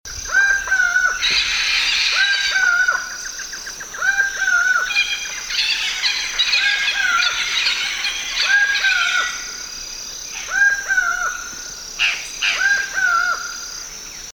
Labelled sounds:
Laughing Falcon (Herpetotheres cachinnans)
- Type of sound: call, duet, song
- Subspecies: cachinnans
- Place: Mamore, Departamento del Beni, Bolivia
- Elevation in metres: 150
- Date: 2019-04-07 17:45